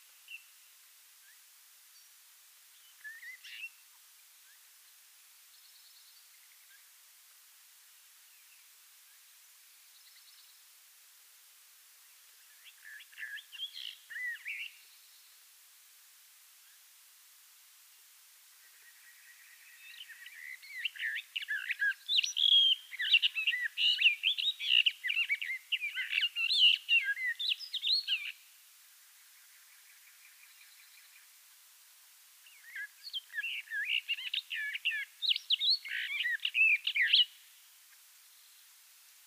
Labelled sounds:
Grey Thrasher (Toxostoma cinereum)
- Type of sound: song